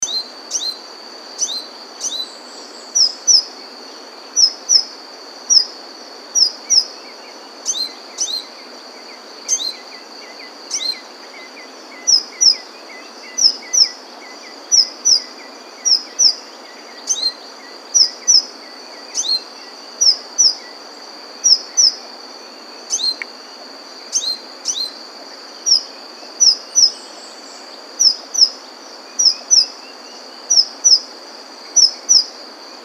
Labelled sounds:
Javan Sunbird (Aethopyga mystacalis)
- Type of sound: call
- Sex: male
- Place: Carita, West Java, Indonesia
- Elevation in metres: 240
- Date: 2012-11-01 08:10